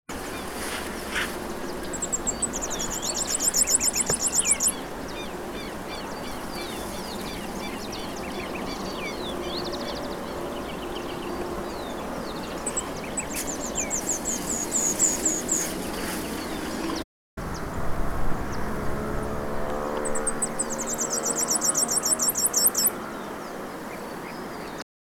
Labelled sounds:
Grassland Yellow Finch (Sicalis luteola)
- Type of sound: song
- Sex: male
- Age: adult
- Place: Arroyo Ludueña, Funes, Santa Fe, Argentina
- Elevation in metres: 20
- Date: 2023-10-21 12:21
- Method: in the hand
- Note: Macho cantando a 4 metros de altura en lo alto de un árbol solitario del pastizal aledaño al Arroyo Ludueña. Male singing 4 meters high on top of a solitary tree in the grassland adjacent to Arroyo Ludueña